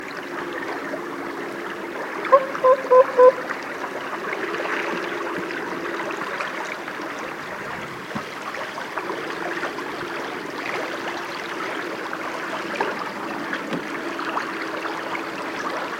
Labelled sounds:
Whooper Swan (Cygnus cygnus)
- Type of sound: call
- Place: Evenes, Nordland, Norway
- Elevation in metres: 40
- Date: 2019-03-10 12:30
- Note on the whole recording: 3 individuals swimming/walking on frozen river, -3C and blue sky. Zoom F4 and Telinga Mk2